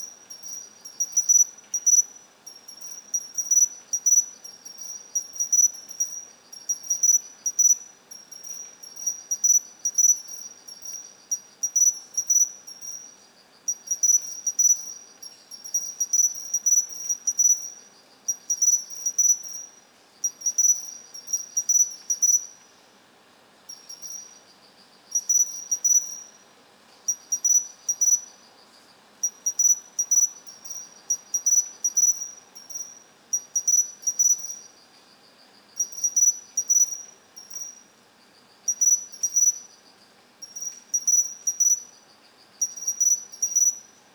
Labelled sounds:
Xenogryllus marmoratus
- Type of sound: calling song